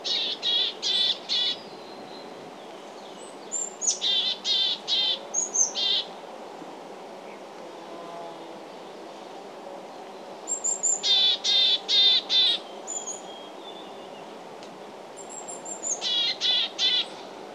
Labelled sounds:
Willow Tit (Poecile montanus)
- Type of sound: call
- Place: Bäcksjön, Umeå, Västerbottens län, Sweden
- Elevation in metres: 70
- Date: 2017-07-12 08:30